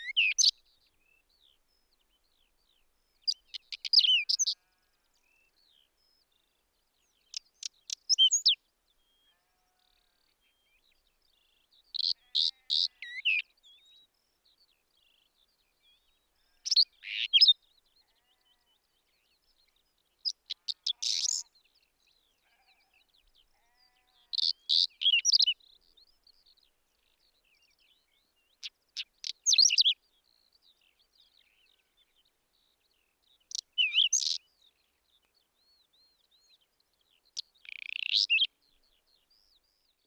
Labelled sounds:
Whinchat (Saxicola rubetra)